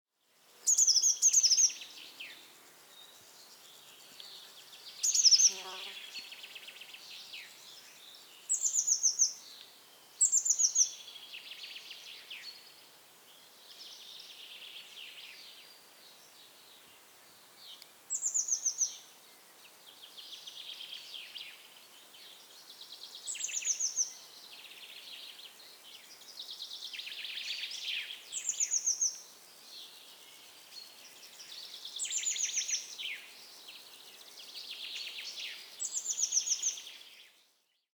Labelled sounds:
Eurasian Blue Tit (Cyanistes caeruleus)
- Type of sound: song
- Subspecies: raddei
- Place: Darkesh, Maneh Va Samalqan, North Khorasan Province, Iran
- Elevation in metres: 1600
- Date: 2022-04-29 11:45
- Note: Same bird as XC744215. High-pass filtered. sd702 + me66